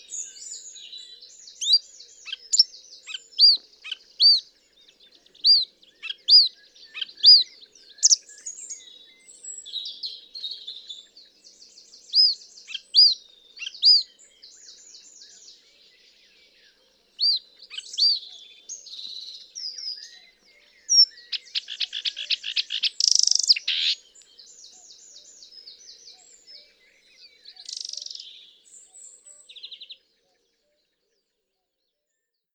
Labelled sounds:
Marsh Warbler (Acrocephalus palustris)
- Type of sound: song